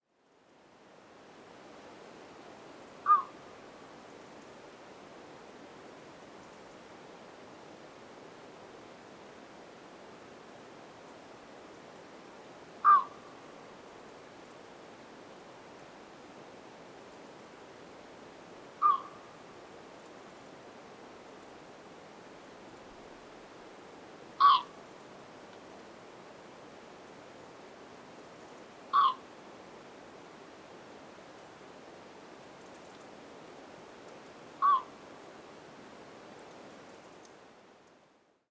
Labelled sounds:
Eurasian Bittern (Botaurus stellaris)
- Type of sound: flight call, nocturnal flight call
- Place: Sääre, Saaremaa Parish, Saare maakond, Estonia
- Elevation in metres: 0
- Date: 2021-10-13 20:30
- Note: HPF NR. Bird's sihouette seen!